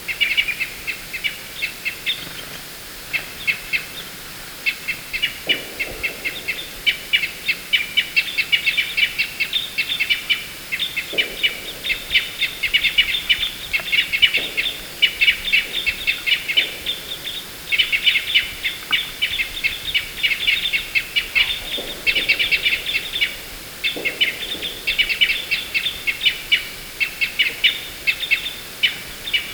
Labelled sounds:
Red Crossbill (Loxia curvirostra)